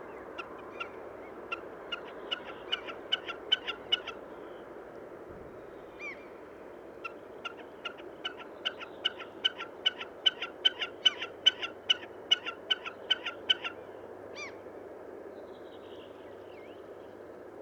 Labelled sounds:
Common Snipe (Gallinago gallinago)